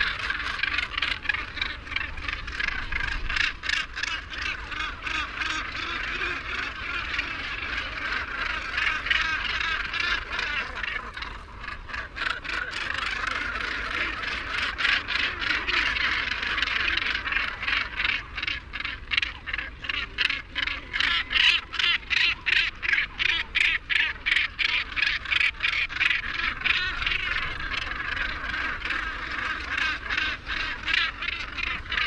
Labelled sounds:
Northern Gannet (Morus bassanus)